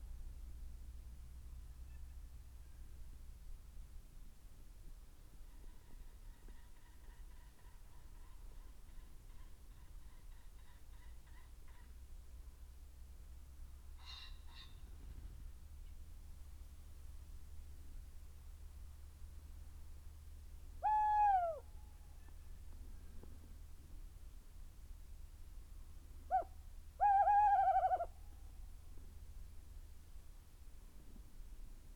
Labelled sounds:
Tawny Owl (Strix aluco)
- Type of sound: call